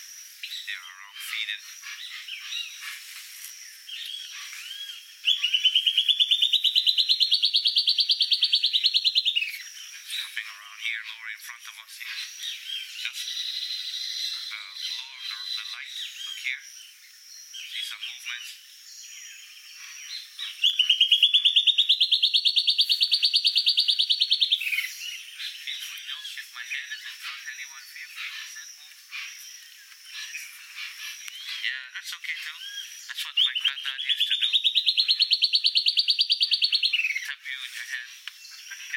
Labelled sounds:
Silvered Antbird (Sclateria naevia)
- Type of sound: call